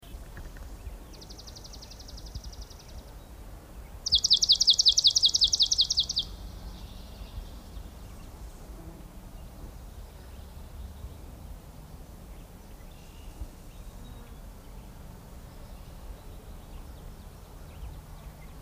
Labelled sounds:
Swamp Sparrow (Melospiza georgiana)
- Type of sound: song
- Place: Chautauqua (near Sherman), Chautauqua County, New York. Sheldon Trail, Chautauqua Rails-to-Trails, United States
- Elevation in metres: 480
- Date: 2014-06-28 11:30
- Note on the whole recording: Noise reduction was used to lessen the noise from a nearby highway. No changes to the song intervals. The bird was in woody shrubs at border of a marsh